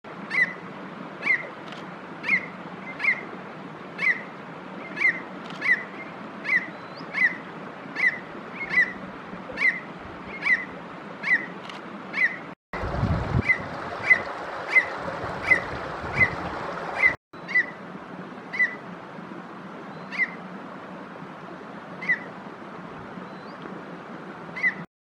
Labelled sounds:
Andean Flicker (Colaptes rupicola)
- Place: Valle Colorado, Valle Grande, Jujuy, Argentina
- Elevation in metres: 3400
- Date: 2022-02-28